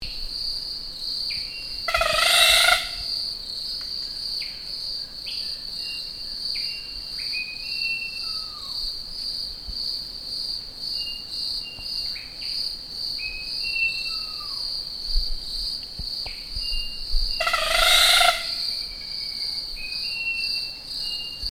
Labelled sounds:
Grey-headed Broadbill (Smithornis sharpei)
- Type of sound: non-vocal sound
- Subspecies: zenkeri
- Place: Woteva Forest, Cameroon
- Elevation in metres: 1300
- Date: 2018-02-16 08:00
- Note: Identification based on numerous other birds observed in the immediate vicinity